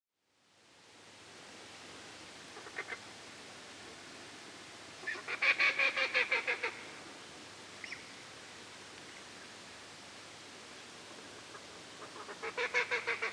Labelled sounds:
Grey Teal (Anas gracilis)
- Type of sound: call
- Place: Mount Wood Homestead area, Sturt NP, New South Wales, Australia
- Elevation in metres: 130
- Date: 2020-08-27 23:30
- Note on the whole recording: Cackling calls along with squeaks